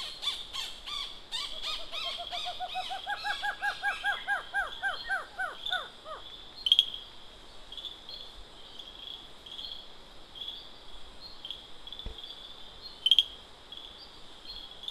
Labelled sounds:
Koepcke's Screech Owl (Megascops koepckeae)